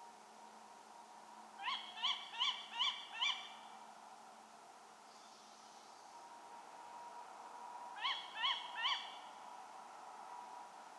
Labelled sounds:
Tawny Owl (Strix aluco)
- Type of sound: call